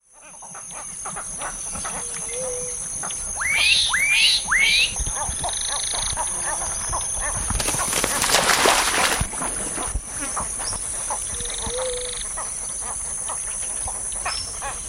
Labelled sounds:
Black-capped Donacobius (Donacobius atricapilla)
- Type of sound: song
- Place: Modulos de Apure, Venezuela
- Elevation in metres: 90
- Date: 2011-03-12 00:00